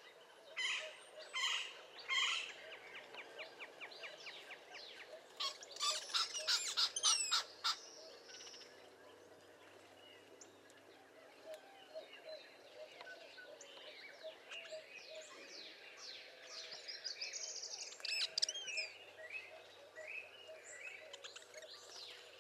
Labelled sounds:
Rose-throated Becard (Pachyramphus aglaiae)
- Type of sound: call